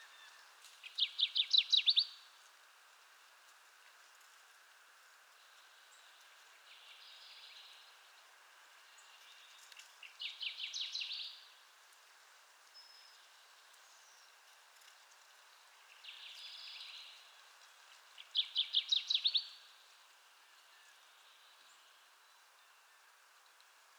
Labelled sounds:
Kirtland's Warbler (Setophaga kirtlandii)
- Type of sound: song